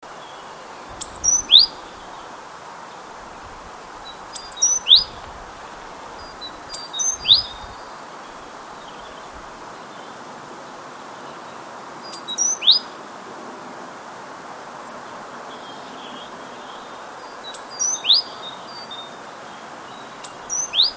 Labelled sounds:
Great Tit (Parus major)
- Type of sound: call
- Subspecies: newtoni
- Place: Wanstead Park, Greater London, United Kingdom
- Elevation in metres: 15
- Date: 2009-04-06 19:20